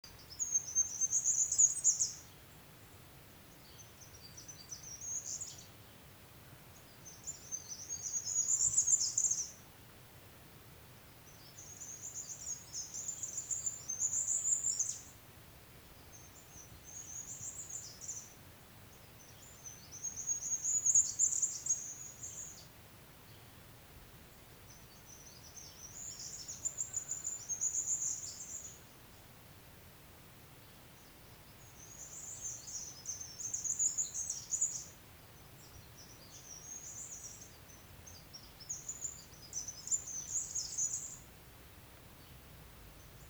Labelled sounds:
Goldcrest (Regulus regulus)
- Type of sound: song
- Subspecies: azoricus
- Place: Açores, Portugal
- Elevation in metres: 750
- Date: 2019-03-15 16:00